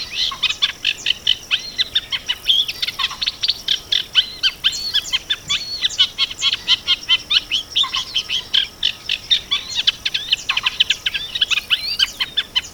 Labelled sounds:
Eurasian Reed Warbler (Acrocephalus scirpaceus)
- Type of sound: song